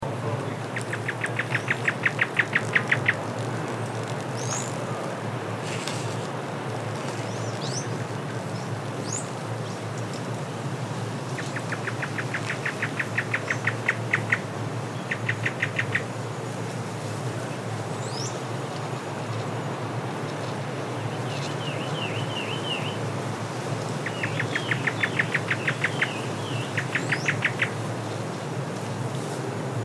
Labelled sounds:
Serra Antwren (Formicivora serrana)
- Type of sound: song
- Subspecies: littoralis
- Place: Cabo Frio, RJ, Brazil
- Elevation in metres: 10
- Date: 2014-09-01 11:05
- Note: Natural song delivered from restinga adjacent to trail. Signal amplified a few dB, and noise below 100 Hz filtered